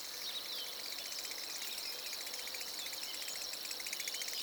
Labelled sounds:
Savi's Warbler (Locustella luscinioides)
- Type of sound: nocturnal flight call
- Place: Gif-sur-Yvette, Essonne, Île-de-France, France
- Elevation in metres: 70
- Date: 2020-05-28 04:00